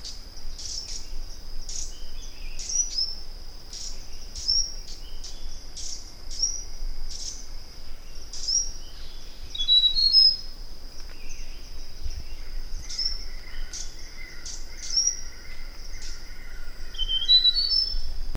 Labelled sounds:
Yellow-bellied Warbler (Abroscopus superciliaris)
- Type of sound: song